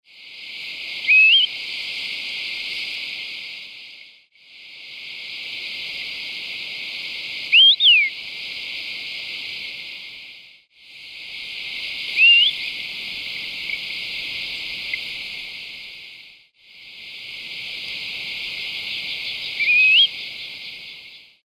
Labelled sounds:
Black-billed Shrike-Tyrant (Agriornis montanus)
- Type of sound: call, song
- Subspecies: solitaria
- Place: Cotopaxi: Hacienda Yanahurco, Ecuador
- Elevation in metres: 3600
- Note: Moore et al. 2013: Bird Sounds of Ecuador DVD Near nest. Intervals shortened